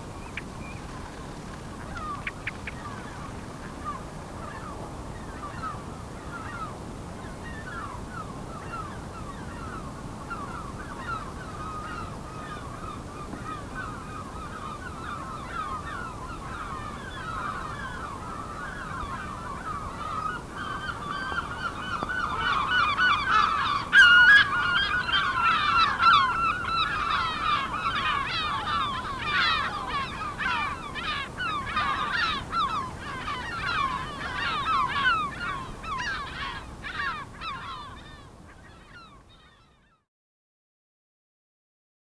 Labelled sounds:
European Herring Gull (Larus argentatus)